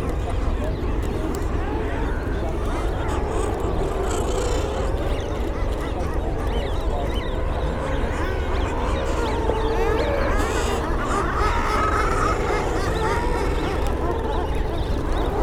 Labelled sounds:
Common Murre (Uria aalge)